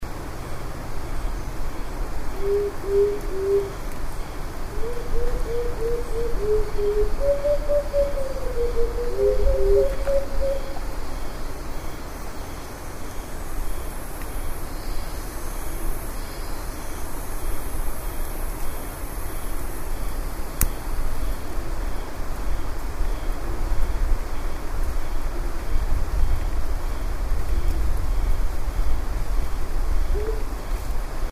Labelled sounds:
Bay Coucal (Centropus celebensis)
- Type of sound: song
- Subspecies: celebensis
- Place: Tambun, Dumoga Bone National Park, Sulawesi, Indonesia
- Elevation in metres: 100
- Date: 2011-08-14 09:20